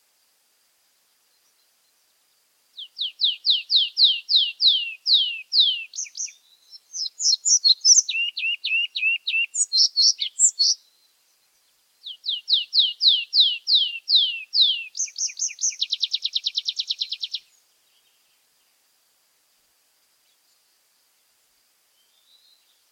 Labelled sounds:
Semicollared Flycatcher (Ficedula semitorquata)
- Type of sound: song